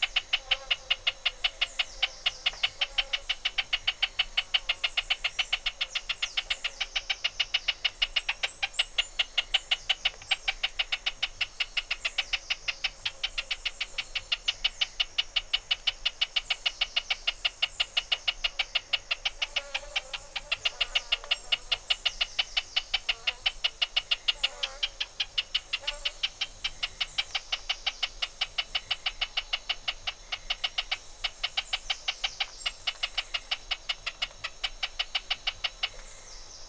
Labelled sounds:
Pinto's Spinetail (Synallaxis infuscata)
- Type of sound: song